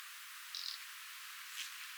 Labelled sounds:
Taiga Flycatcher (Ficedula albicilla)
- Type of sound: call
- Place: Baikal Ringing Station, Tankhoy, Irkutsk, Russian Federation
- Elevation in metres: 440
- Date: 2018-05-19 18:26